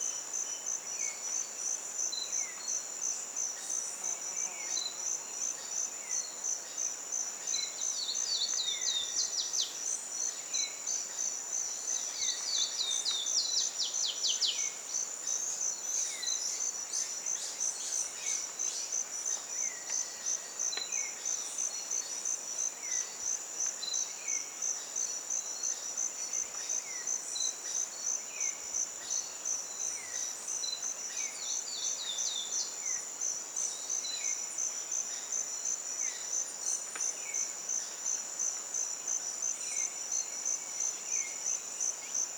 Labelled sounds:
Buff-rumped Warbler (Myiothlypis fulvicauda)
- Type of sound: song